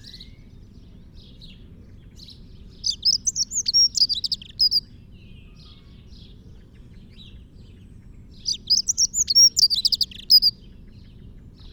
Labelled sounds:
Dunnock (Prunella modularis)
- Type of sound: song